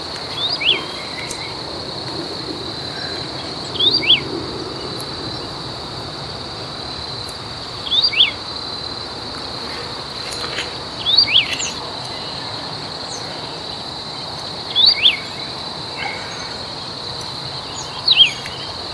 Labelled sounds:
Wedge-tailed Grass Finch (Emberizoides herbicola)
- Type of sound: song
- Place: Parque Estadual Altamiro de Moura Pacheco, Goianápolis, Goiás, Brazil
- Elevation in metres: 800
- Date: 2021-05-27 7:43